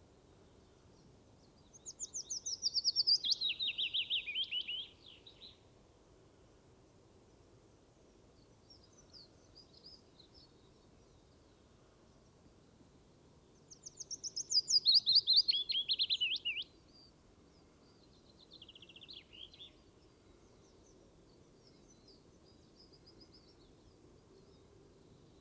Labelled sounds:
Willow Warbler (Phylloscopus trochilus)
- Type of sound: song